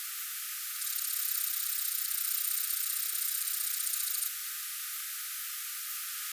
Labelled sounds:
Antaxius pedestris
- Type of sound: calling song
- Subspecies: pedestris
- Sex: male
- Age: adult
- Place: Al.-Haute-Prov., Col de Fontbelle near Digne, France
- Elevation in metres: 1160
- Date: 1980-10-02
- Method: studio recording
- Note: Filename: atpe8010.wav; tape no.: U20/80r; schlechte Aufnahme; oder CH2233,CH0548